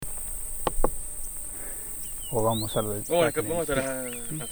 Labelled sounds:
Ibera Seedeater (Sporophila digiacomoi)
- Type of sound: song
- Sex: male
- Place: Estancia La Clarita, Ruta 40 entre 41 y 42, Galarza, Corrientes, Argentina
- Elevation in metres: 80
- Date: 2011-11-29 12:00
- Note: Ind. 20f Sporophila digiacomoi sp. nov. (Lopez-Lanus 2015). BLL 336-012. Corte original total (especimen acustico para estudio)